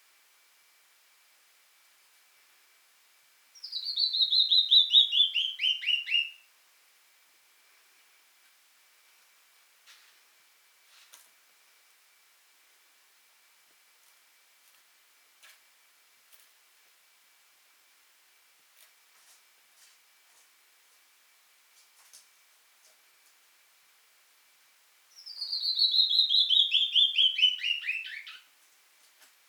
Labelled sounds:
Canyon Wren (Catherpes mexicanus)
- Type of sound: song